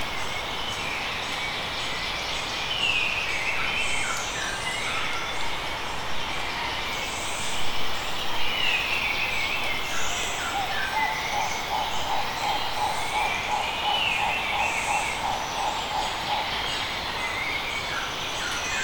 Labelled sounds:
Livingstone's Turaco (Tauraco livingstonii)
- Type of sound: song